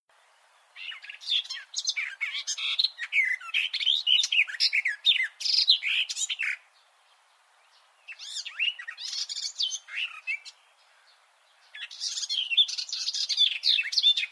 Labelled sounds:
Garden Warbler (Sylvia borin)
- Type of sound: song
- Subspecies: borin
- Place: Ried bei Kerzers, See, Fribourg, Switzerland
- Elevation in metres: 440
- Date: 2017-07-05 05:30